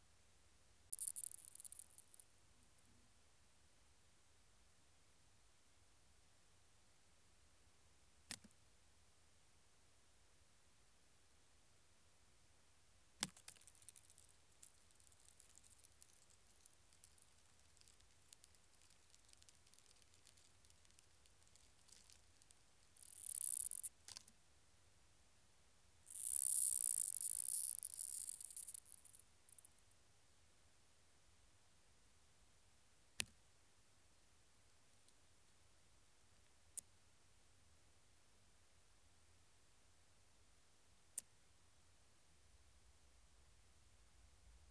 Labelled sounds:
Stripe-winged Grasshopper (Stenobothrus lineatus)
- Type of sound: calling song, rivalry song
- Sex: male
- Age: adult
- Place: N.P. De Hoge Veluwe, De Plijmen, Netherlands
- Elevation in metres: 35
- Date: 1993-07-24
- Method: studio recording
- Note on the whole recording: mic-att, h.pass, 3m, roep, stoor en sprongen, 24,6°C, setting:3